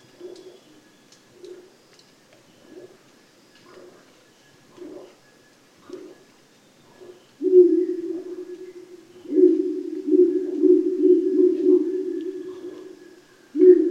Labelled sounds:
Vermiculated Fishing Owl (Scotopelia bouvieri)
- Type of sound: song